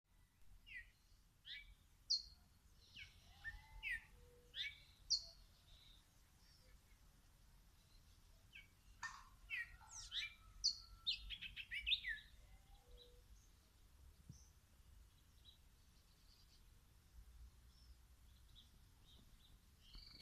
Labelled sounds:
Olivaceous Saltator (Saltator olivascens)
- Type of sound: song
- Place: Cambao, San Juan de Rio Seco, Cundinamarca, Colombia
- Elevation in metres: 220
- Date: 2018-03-27 13:00
- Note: Zona de arbustos, a las afueras del pueblo de Cambao, cerca de potreros. Relativamente cerca del río Magdalena (menos de 1 km)